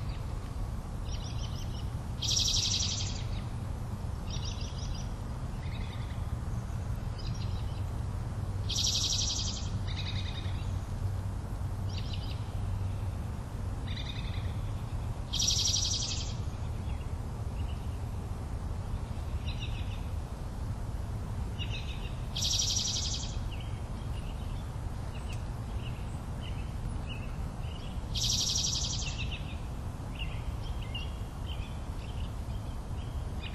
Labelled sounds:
Spotted Towhee (Pipilo maculatus)
- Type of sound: song